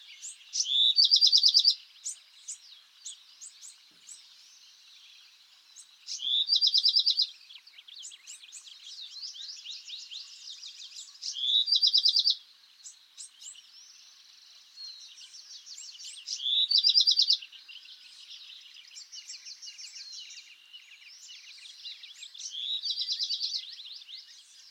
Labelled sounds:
Bewick's Wren (Thryomanes bewickii)
- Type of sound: song
- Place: Reyes Etla, Reyes Etla, Oaxaca, Mexico
- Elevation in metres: 1600
- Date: 2021-06-24 07:00